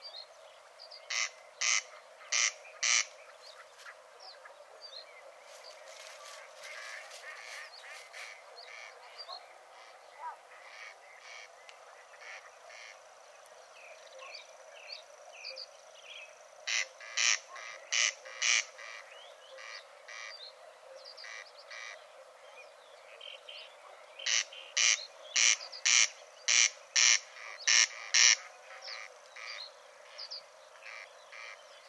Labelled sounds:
Corn Crake (Crex crex)
- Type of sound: song